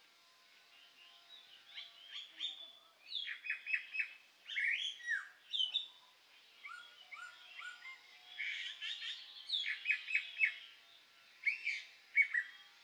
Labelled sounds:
Chinese Blackbird (Turdus mandarinus)
- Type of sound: song